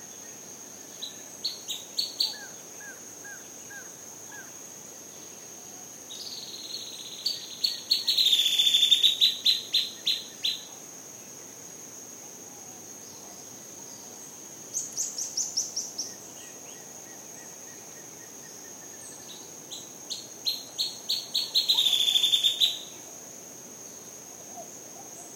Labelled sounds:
Lesser Woodcreeper (Xiphorhynchus fuscus)